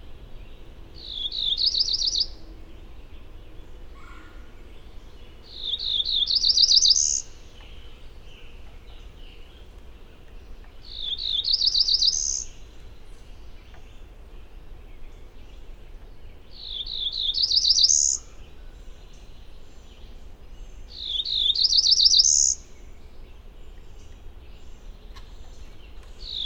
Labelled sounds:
Cerulean Warbler (Setophaga cerulea)
- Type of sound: song